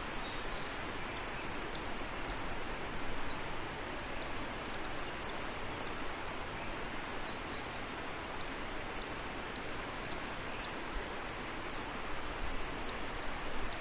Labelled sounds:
Sparkling Violetear (Colibri coruscans)
- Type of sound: song